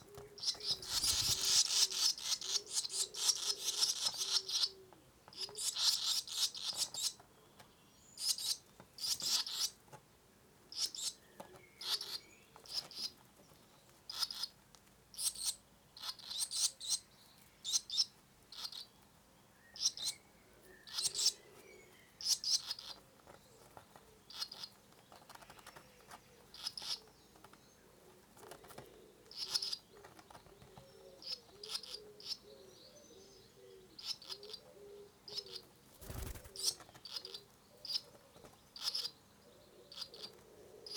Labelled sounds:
Barn Swallow (Hirundo rustica)